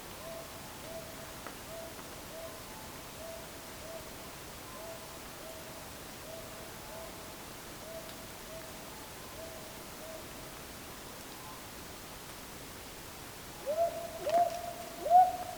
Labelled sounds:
Northern Boobook (Ninox japonica)
- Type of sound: song